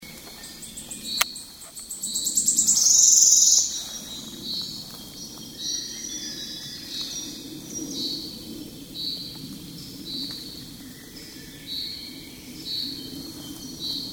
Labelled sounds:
Wood Warbler (Phylloscopus sibilatrix)
- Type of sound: song
- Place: Quinçay, Vienne, Aquitaine-Limousin-Poitou-Charentes, France
- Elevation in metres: 130
- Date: 2016-05-14 07:00
- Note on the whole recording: Mixed forest. Mainly beeches in this plot. Song of a paired male : trill-song with a short first part. The piping-song is abandoned